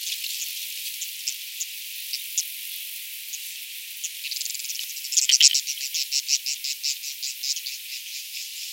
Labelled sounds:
Chestnut-collared Swift (Streptoprocne rutila)
- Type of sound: song
- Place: Cajamarca, Tolima, Colombia
- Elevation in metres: 2950
- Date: 2013-03-26 10:47
- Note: Ref: OHM451. Tres individuos en vuelo